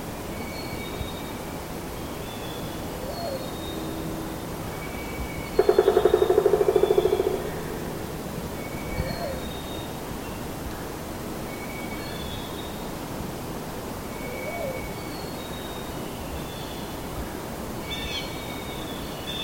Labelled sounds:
Pileated Woodpecker (Dryocopus pileatus)
- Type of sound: drumming